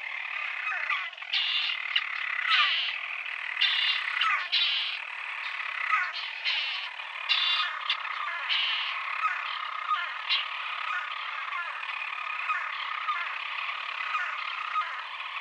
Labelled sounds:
European Storm Petrel (Hydrobates pelagicus)